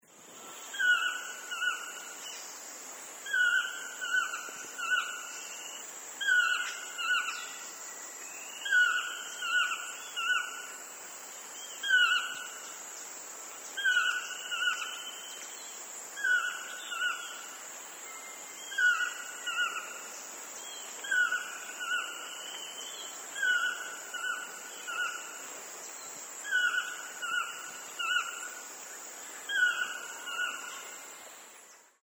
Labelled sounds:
Yellow-throated Toucan (Ramphastos ambiguus)
- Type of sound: song
- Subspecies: swainsonii
- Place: Las Delicias, Nicaragua
- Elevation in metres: 0